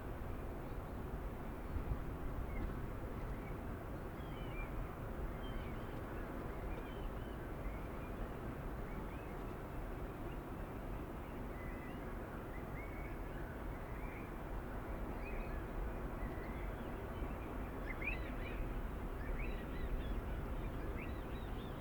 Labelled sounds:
Boyd's Shearwater (Puffinus boydi)